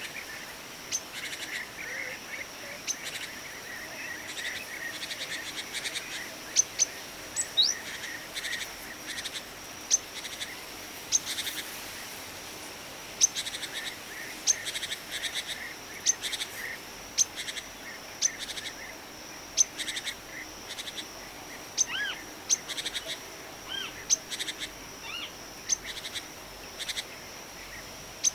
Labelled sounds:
Great Tit (Parus major)
- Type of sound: song